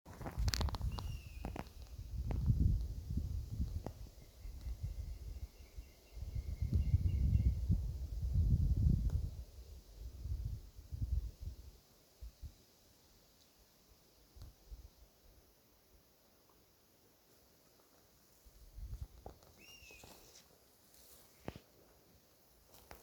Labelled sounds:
European Honey Buzzard (Pernis apivorus)
- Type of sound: call
- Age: adult
- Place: Jakobsbyn, Mellerud Municipality, Västra Götalands län, Sweden
- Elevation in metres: 60
- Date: 2021-08-07 11:50
- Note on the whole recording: Six calls from a honey-buzzard can be heard in the recording, also alarm calls from an osprey